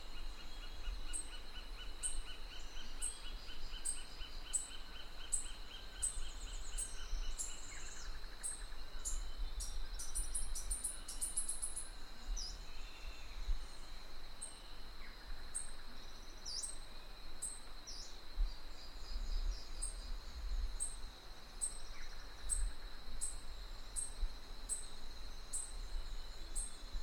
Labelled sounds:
Dusky Bush Tanager (Chlorospingus semifuscus)
- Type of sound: dawn song
- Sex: male
- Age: adult
- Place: Cumanda (near Estacion Ochoa), Cumanda, Chimborazo, Ecuador
- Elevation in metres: 1200
- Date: 2018-09-19 06:00